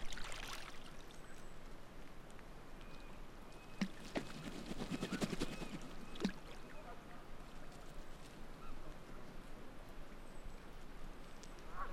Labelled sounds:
Canada Goose (Branta canadensis)